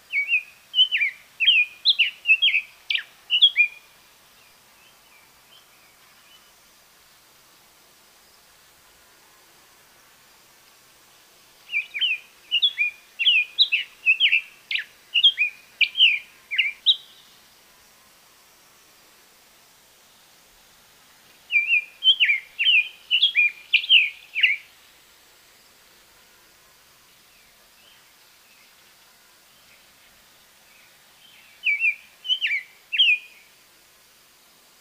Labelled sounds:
Summer Tanager (Piranga rubra)
- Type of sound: song